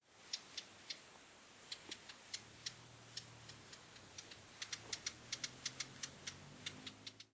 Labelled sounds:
Subalpine Warbler (Sylvia cantillans)
- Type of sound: call
- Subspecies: albistriata
- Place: Opština Herceg Novi, Montenegro
- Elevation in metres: 650
- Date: 2017-04-21 07:00